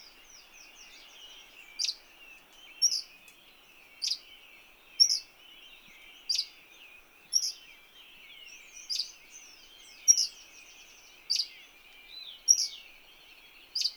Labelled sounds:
Rufous-breasted Chat-Tyrant (Ochthoeca rufipectoralis)
- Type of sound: dawn song